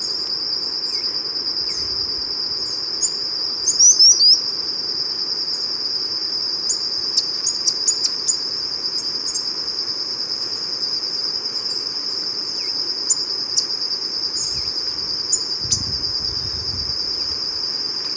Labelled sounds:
White-winged Tanager (Piranga leucoptera)
- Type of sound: song